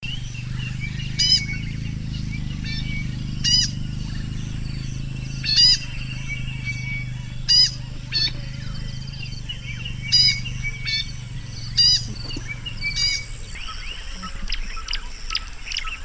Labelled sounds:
Grey-backed Camaroptera (Camaroptera brevicaudata)
- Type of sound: call
- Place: Rwakobo, Nyabushozi, Kiruhura, Western Region, Uganda
- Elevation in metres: 1300
- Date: 2020-03-01 10:00